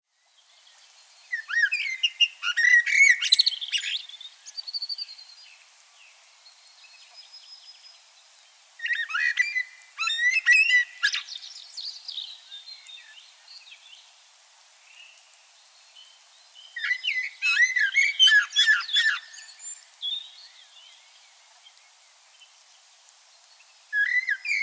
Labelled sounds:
Common Blackbird (Turdus merula)
- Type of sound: call, song
- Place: Lümanda vald, Saaremaa, Estonia
- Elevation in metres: 0
- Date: 2017-05-27 21:54